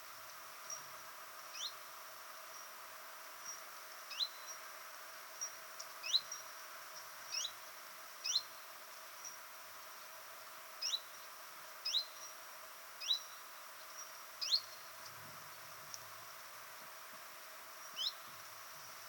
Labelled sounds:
Common Chiffchaff (Phylloscopus collybita)
- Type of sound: call